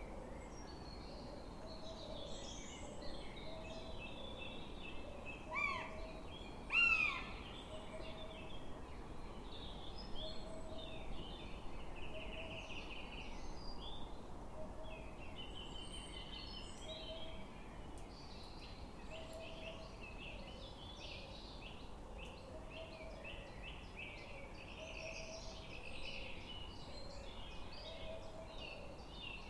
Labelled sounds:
Northern Goshawk (Accipiter gentilis)
- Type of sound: call